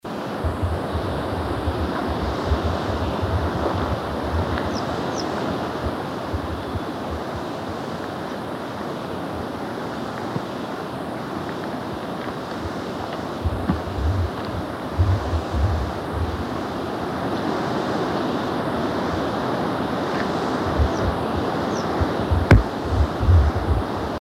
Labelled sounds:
Rufous-tailed Tyrant (Knipolegus poecilurus)
- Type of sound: call
- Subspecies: peruanus
- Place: San Martín: W of Afluente, upper Río Mayo, Peru
- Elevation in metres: 1500
- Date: 2000-06-16